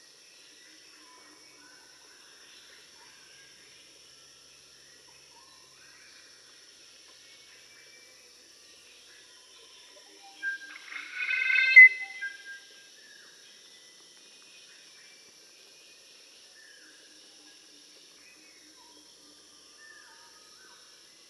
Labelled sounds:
Malayan Black Magpie (Platysmurus leucopterus)
- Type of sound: call